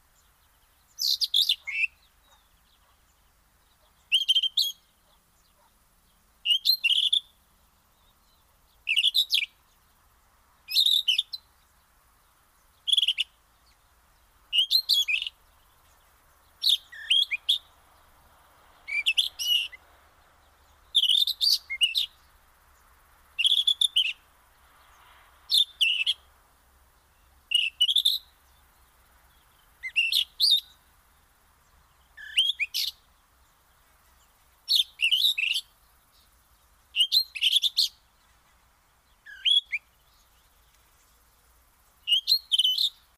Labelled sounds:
Rufous-tailed Scrub Robin (Cercotrichas galactotes)
- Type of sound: song